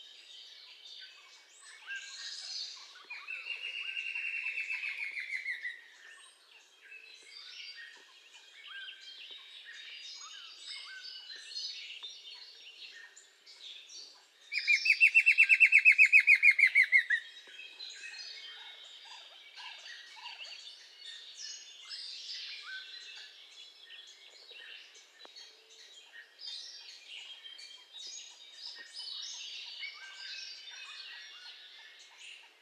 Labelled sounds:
Pale-billed Woodpecker (Campephilus guatemalensis)
- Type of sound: call